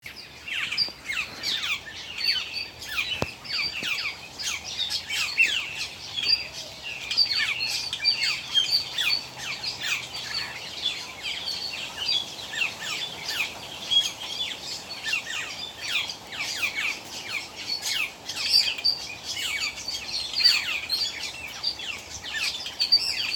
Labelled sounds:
Australasian Figbird (Sphecotheres vieilloti)
- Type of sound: song
- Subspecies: ashbyi
- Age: adult
- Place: Charles Darwin University, Darwin Municipality, Northern Territory, Australia
- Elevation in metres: 10
- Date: 2021-05-29 10:36
- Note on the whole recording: noisy flock feeding